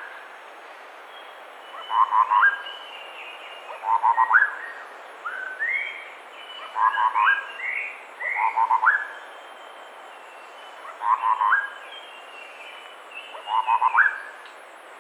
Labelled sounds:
White-browed Scimitar Babbler (Pomatorhinus schisticeps)